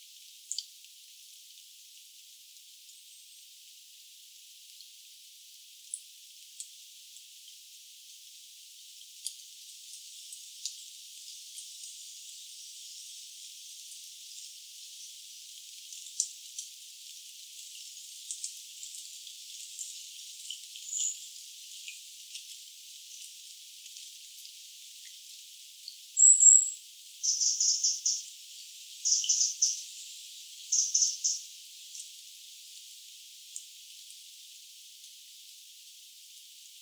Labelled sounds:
Goldcrest (Regulus regulus)
- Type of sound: call